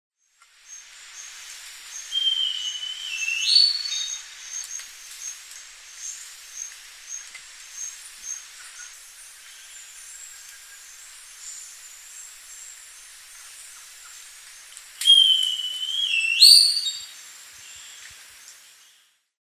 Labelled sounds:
Guianan Schiffornis (Schiffornis olivacea)
- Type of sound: song
- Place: Rio Grande area, Bolivar 100 -, Venezuela
- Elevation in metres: 400
- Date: 1994-02-13